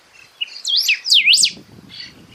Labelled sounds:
Golden-billed Saltator (Saltator aurantiirostris)
- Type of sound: song
- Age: adult
- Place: Parque Estadual do Esphinillo Barra do Quaraí, Brazil
- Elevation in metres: 70
- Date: 2021-11-02 17:28